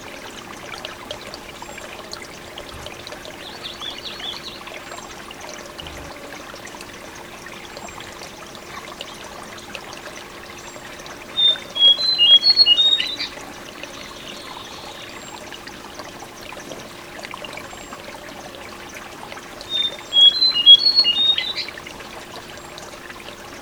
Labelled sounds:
Lesser Shortwing (Brachypteryx leucophris)
- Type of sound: subsong